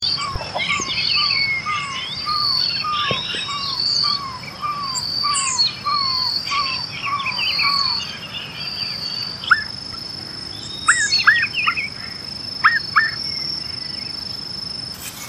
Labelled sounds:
Paint-billed Crake (Neocrex erythrops)
- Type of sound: song
- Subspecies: olivascens
- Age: adult
- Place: Setor Samambaia, mata seca, perto da UFG-Agronomia, Goiânia-Goiás, Brazil
- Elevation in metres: 750
- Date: 2019-12-14 9:19